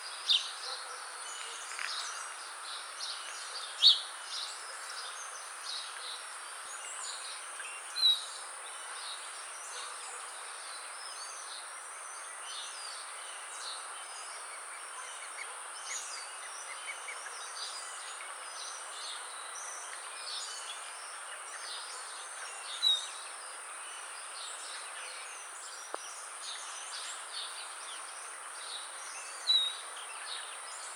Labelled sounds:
Bronzed Cowbird (Molothrus aeneus)